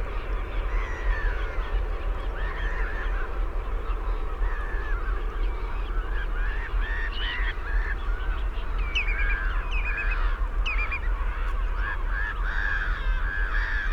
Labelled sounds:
Black-headed Gull (Chroicocephalus ridibundus)
- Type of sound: call